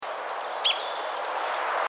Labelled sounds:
Arizona Woodpecker (Leuconotopicus arizonae)
- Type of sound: song
- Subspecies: fraterculus
- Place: Reserva de la Chara Pinta (Tufted Jay Preserve), Sinaloa, Mexico
- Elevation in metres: 2200
- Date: 2015-04-12 11:52